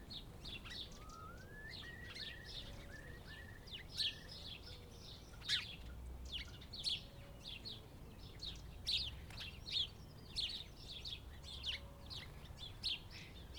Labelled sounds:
House Sparrow (Passer domesticus)
- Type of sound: call